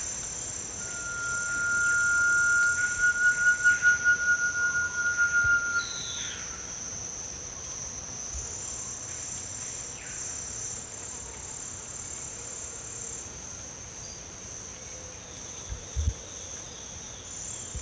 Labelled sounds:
Brazilian Tinamou (Crypturellus strigulosus)
- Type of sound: song